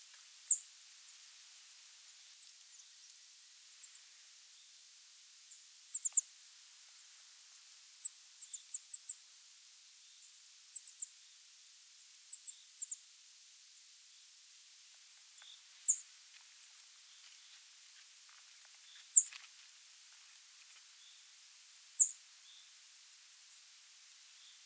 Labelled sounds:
Rock Bunting (Emberiza cia)